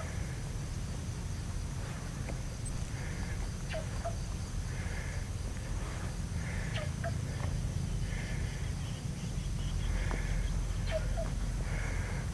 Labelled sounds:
Philippine Coucal (Centropus viridis)